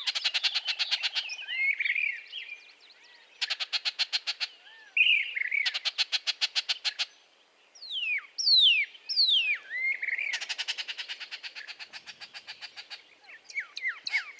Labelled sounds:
Bullock's Oriole (Icterus bullockii)